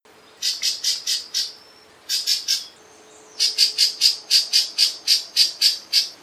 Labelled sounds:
Pale-breasted Thrush (Turdus leucomelas)
- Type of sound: alarm call
- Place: Taquaral de Goiás, Taquaral de Goiás, Goiás, Brazil
- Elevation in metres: 750
- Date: 2022-01-27 6:20